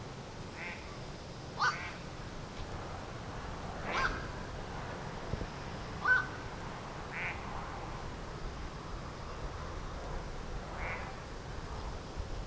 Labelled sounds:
Black-crowned Night Heron (Nycticorax nycticorax)
- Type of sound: call
- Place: Conceição de Tavira, Tavira, Faro, Portugal
- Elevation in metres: 90
- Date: 2019-03-23 17:07
- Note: Gravador / Recorder - Zoom H1n - Microfones imbutidos - Built-in microphones Gravação feita num pequeno lago. / Recorded in a small lake. Goraz - Nycticorax nycticorax at 00:01 , 00:04 , 00:06